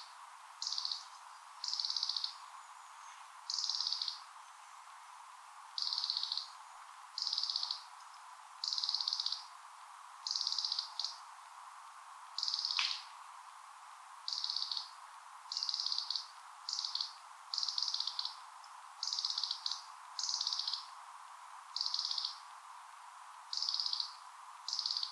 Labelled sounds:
Red-breasted Flycatcher (Ficedula parva)
- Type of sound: call